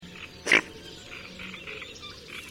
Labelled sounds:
Mute Swan (Cygnus olor)
- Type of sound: call
- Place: Embassament d'Utxesa-Secà, Segrià, Catalunya, Spain
- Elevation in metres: 150
- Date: 2021-04-04 09:30